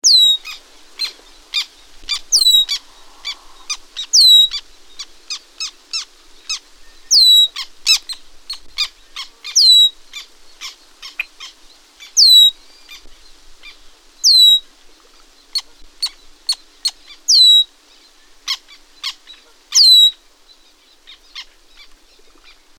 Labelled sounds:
Black Tern (Chlidonias niger)
- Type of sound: call
- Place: 3 km south of Fishing Lake, SK, Canada
- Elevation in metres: 3
- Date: 2013-06-04 19:09